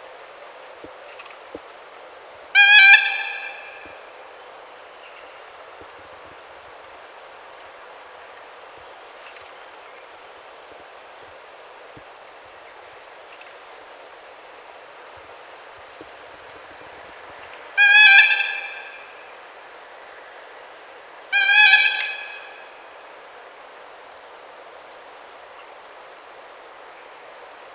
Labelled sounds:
Eurasian Coot (Fulica atra)
- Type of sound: call